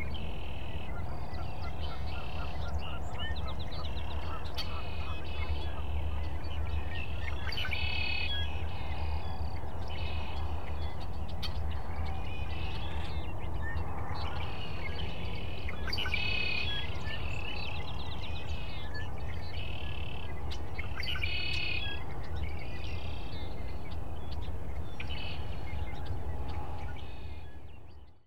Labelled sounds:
Red-winged Blackbird (Agelaius phoeniceus)
- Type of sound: song